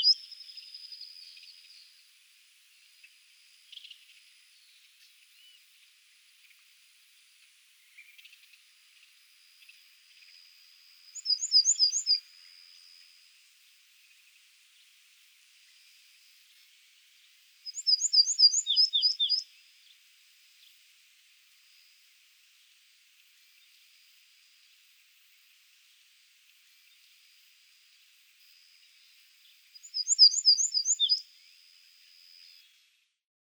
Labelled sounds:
Morelet's Seedeater (Sporophila morelleti)
- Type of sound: song